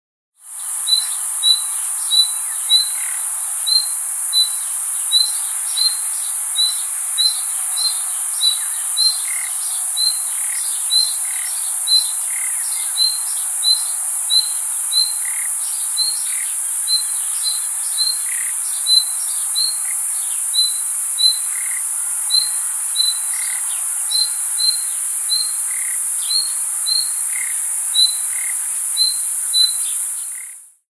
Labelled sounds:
Common Nightingale (Luscinia megarhynchos)
- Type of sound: call
- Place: Podgorica, Podgorica Municipality, Montenegro
- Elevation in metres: 30
- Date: 2016-07-01 10:00